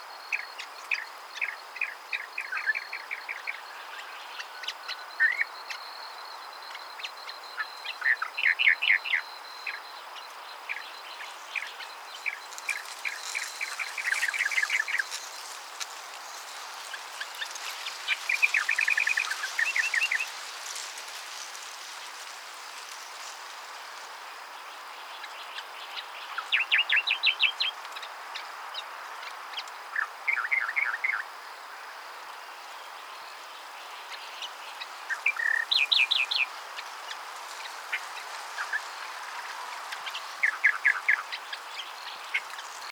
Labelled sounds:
Lesser Swamp Warbler (Acrocephalus gracilirostris)
- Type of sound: song